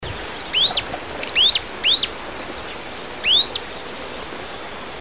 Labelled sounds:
Long-tailed Tyrant (Colonia colonus)
- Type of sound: call
- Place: Esmeraldas: Tesoro Escondido, Ecuador
- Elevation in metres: 240
- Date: 2021-02-17 13:02